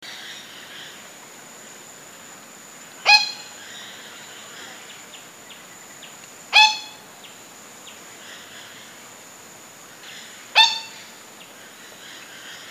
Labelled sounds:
Least Grebe (Tachybaptus dominicus)
- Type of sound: call
- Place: Serra dos Carajás, PA, Brazil
- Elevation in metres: 695
- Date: 2009-02-14